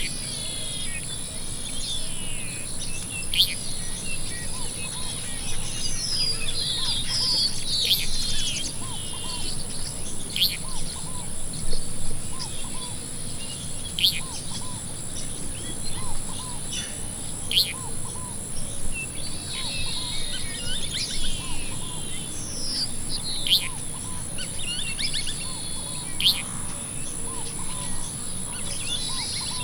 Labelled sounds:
Pied Water Tyrant (Fluvicola pica)